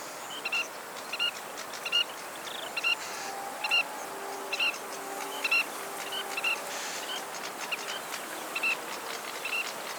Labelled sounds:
Oriental Pratincole (Glareola maldivarum)
- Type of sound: call
- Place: Amarapura, Mandalay, Myanmar
- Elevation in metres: 70
- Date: 2020-03-11 11:12